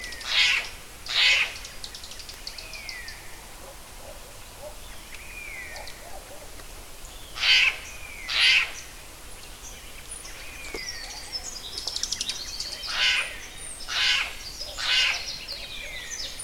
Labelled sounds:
Steller's Jay (Cyanocitta stelleri)
- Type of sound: call
- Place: Cerro San Felipe (La Cumbre), Oaxaca, Mexico
- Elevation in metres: 2600
- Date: 2001-03-11 09:00
- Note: ID certainty 100%. (Archiv. tape 121 side A track 37 seq. A)